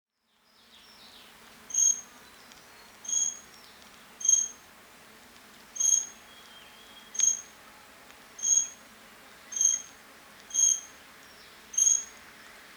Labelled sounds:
Rufous Sibia (Heterophasia capistrata)
- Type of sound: call
- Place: Shivapuri National Park, Kathmandu, Bagmati Province, Nepal
- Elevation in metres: 2400
- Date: 2023-03-14 09:30